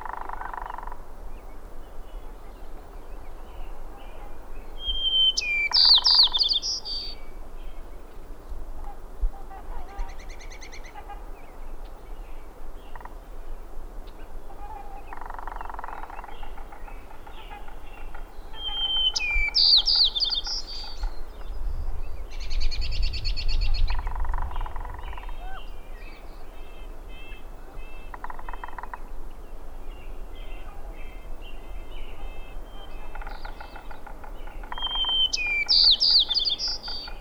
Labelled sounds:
White-crowned Sparrow (Zonotrichia leucophrys)
- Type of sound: song